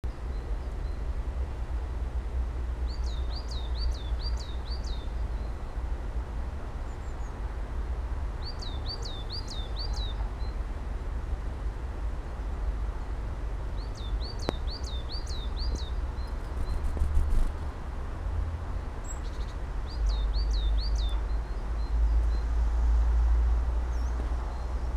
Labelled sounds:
Coal Tit (Periparus ater)
- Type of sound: song
- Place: Simferopol, Ukraine
- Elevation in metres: 260
- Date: 2019-02-25 09:00